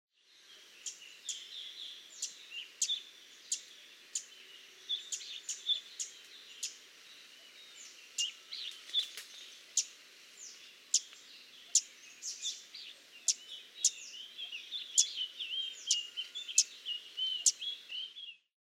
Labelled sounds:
Nilgiri Flowerpecker (Dicaeum concolor)